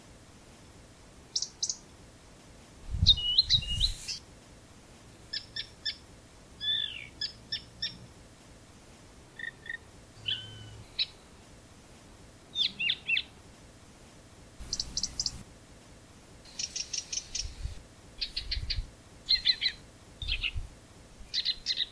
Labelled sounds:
Blyth's Reed Warbler (Acrocephalus dumetorum)
- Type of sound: imitation, song
- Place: Lappeenranta, Lappeenranta, South Karelia, Finland
- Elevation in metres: 10
- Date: 2019-06-29 23:30
- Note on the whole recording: Mixed compilation of mimicked sounds sang by A. dumetorum. Audio edited with Audacity. Identified species being mimicked: Scolopax rusticola ? 00:01, Tringa ochropus 00:02, Sterna hirundo 00:05, Dryocopus martius 00:09, Dendrocopos major 00:11, Psittacula krameri ? 00:12, Turdus pilaris 00:16, Turdus philomelos ? 00:21, Turdus merula 00:23, Turdus sp ? 00:25, Motacilla alba 00:30, Motacilla citreola 00:34, Phylloscopus trochilus/Phoenicurus phoenicurus 00:35, Fringilla coelebs 00:37, Carduelis chloris 00:40, Parus major ? 00:44, Parus caeruleus 00:50, Parus ater ? 00:55, Carduelis spinus 00:59, Carsduelis cannabina 01:04, Carduelis carduelis 01:09, Emberiza citrinella 01:12